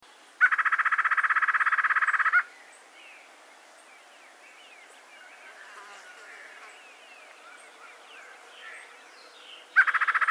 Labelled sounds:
Collared Antshrike (Thamnophilus bernardi)
- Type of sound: song
- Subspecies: shumbae
- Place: Bagua Chica, Amazonas, Peru
- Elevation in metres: 500
- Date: 2010-01-05 07:40